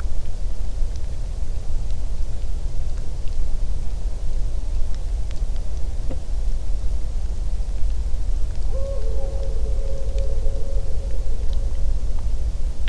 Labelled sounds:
Eurasian Eagle-Owl (Bubo bubo)